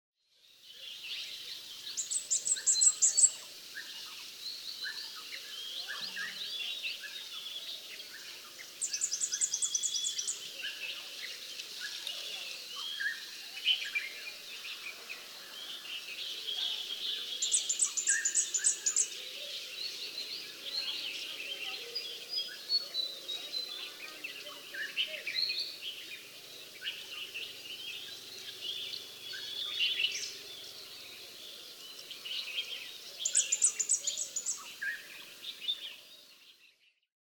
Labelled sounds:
Fire-breasted Flowerpecker (Dicaeum ignipectus)
- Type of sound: song
- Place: Sattal, Nainital, Uttarakhand, India
- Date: 2019-04-14 08:30